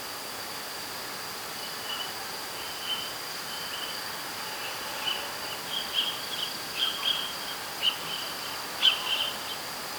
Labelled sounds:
Little Owl (Athene noctua)
- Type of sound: flight call
- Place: Santa Maria, Mato Santo Espírito(near Tavira), Tavira, Faro, Portugal
- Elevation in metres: 30
- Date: 2019-09-25 03:28
- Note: NFC Remote station (records made during the night to detect nocturnal migrant birds) Recording setup: Zoom H1n Windscreen: Zoom WSU-1 File format: WAV 48000Hz 24bits Sound analysis software: I use Audacity to extract and edit calls